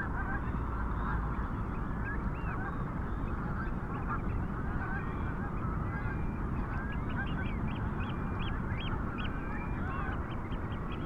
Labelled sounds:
Pink-footed Goose (Anser brachyrhynchus)